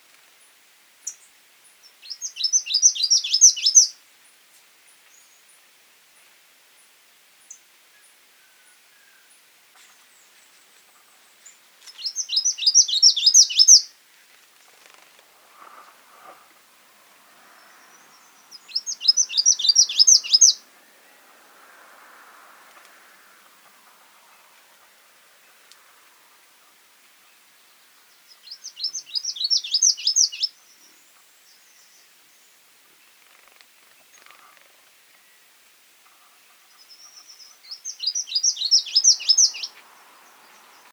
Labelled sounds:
Slate-throated Whitestart (Myioborus miniatus)
- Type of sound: song